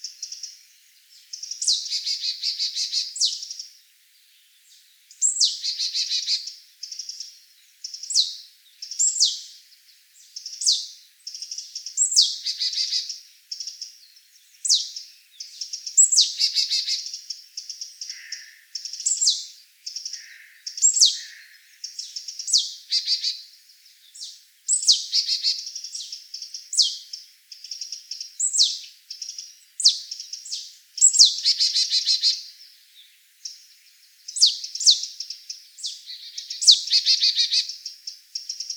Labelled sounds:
Marsh Tit (Poecile palustris)
- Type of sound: alarm call